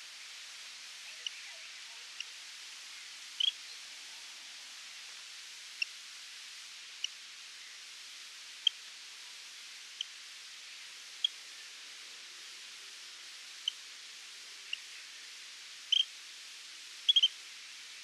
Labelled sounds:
Hangnest Tody-Tyrant (Hemitriccus nidipendulus)